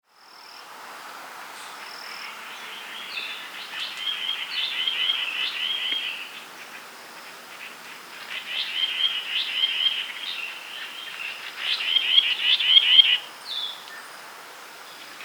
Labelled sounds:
Cape Batis (Batis capensis)
- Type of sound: song
- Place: Dlinza Forest Nature Reserve, Kwazulu-Natal, South Africa
- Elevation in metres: 550
- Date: 2016-04-08 08:30
- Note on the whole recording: Song-like calls from a pair moving through mid-level of Afromontane forest, near parking area of boardwalk. A person whistling in the background